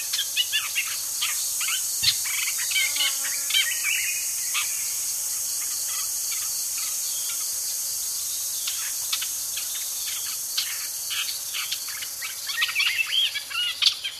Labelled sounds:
Thick-billed Warbler (Arundinax aedon)
- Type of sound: song